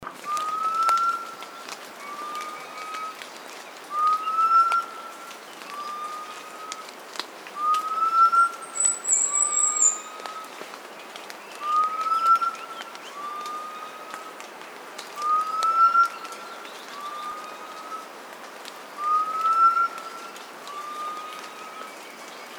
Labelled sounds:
White-necklaced Partridge (Arborophila gingica)
- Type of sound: call
- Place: Emei Feng, Fujian, China
- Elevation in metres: 1500
- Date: 2014-05-13 07:35